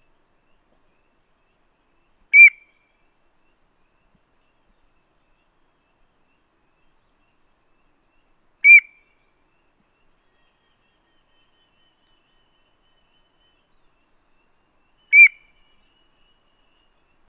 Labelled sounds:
Oxapampa Antpitta (Grallaria centralis)
- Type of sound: song